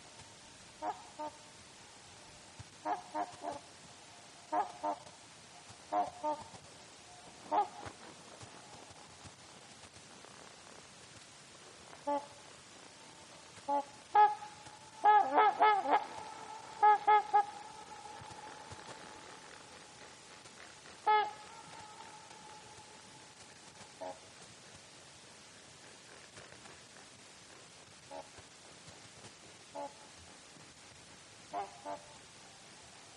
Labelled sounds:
Trumpeter Swan (Cygnus buccinator)
- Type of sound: flight call